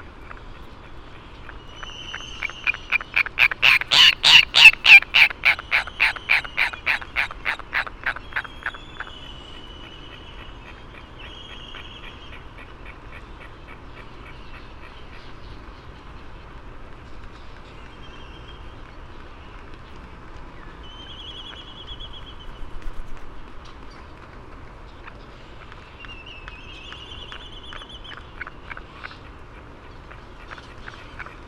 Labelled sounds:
White Tern (Gygis alba)
- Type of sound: call